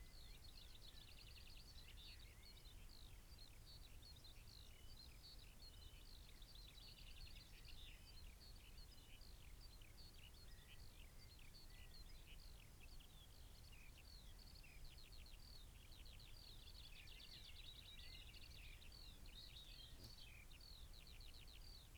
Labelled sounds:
Common Whitethroat (Curruca communis)
- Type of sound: song